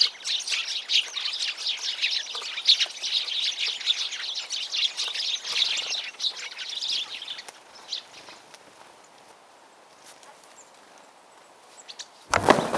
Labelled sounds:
Eurasian Tree Sparrow (Passer montanus)
- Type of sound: call